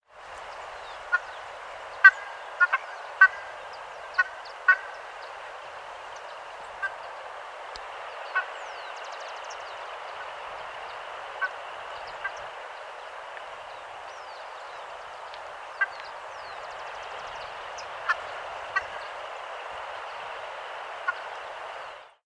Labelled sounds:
Andean Ibis (Theristicus branickii)